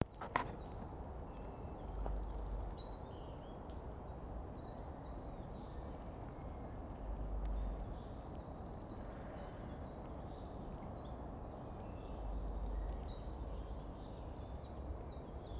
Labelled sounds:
Eurasian Treecreeper (Certhia familiaris)
- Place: Davydiv, Pustomytivs'kyi district, L'vivs'ka oblast, Ukraine
- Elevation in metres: 340
- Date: 2021-04-12 13:30